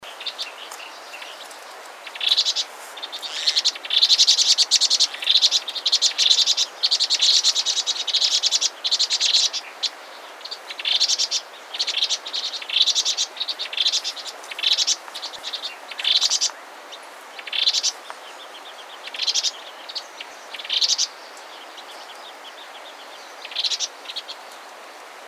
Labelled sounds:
Vinous-throated Parrotbill (Sinosuthora webbiana)
- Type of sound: call
- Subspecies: suffusa
- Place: Shangrao, Jiangxi, China
- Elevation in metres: 70
- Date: 2014-05-14 06:45